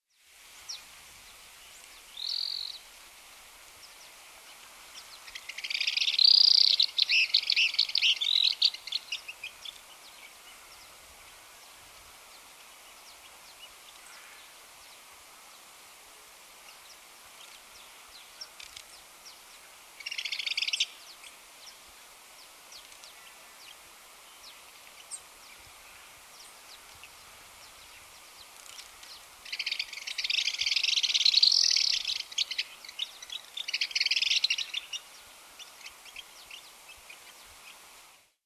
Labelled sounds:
Yellow-billed Tit-Tyrant (Anairetes flavirostris)
- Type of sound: song
- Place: Santa Eulalia Valley, Lima, Peru
- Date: 2008-08-10 08:10
- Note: ID certainty 100%. (Archiv. tape 539 side A track 144 seq. A)